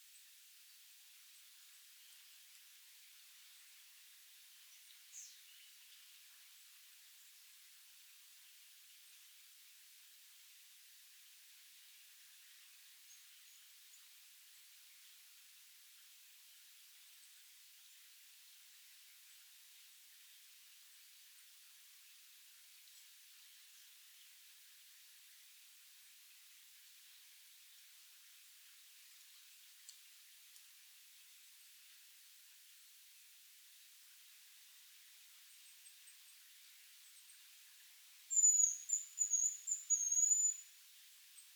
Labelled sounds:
Hazel Grouse (Tetrastes bonasia)
- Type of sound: song